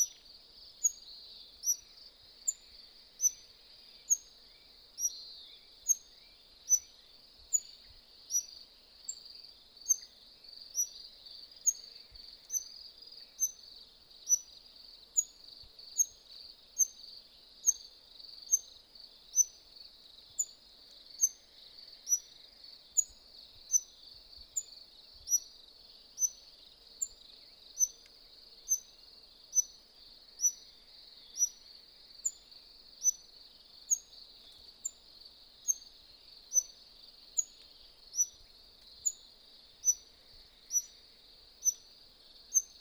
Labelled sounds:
Blue-throated Mountaingem (Lampornis clemenciae)
- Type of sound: song